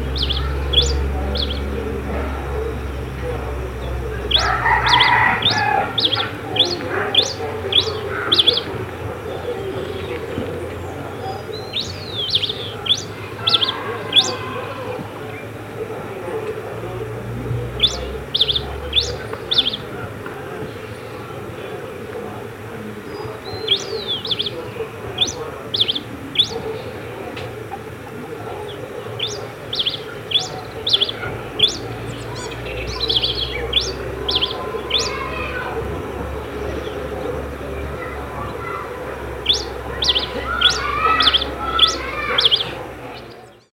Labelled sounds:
Red Pileated Finch (Coryphospingus cucullatus)
- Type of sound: song